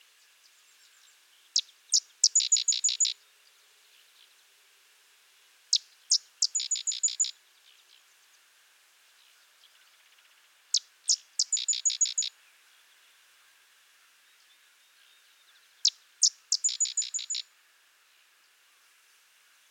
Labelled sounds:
Sedge Wren (Cistothorus stellaris)
- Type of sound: song